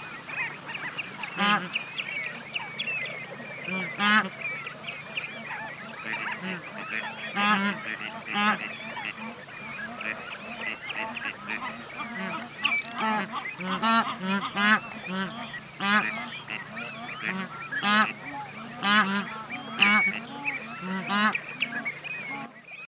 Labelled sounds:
Bar-headed Goose (Anser indicus)
- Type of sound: call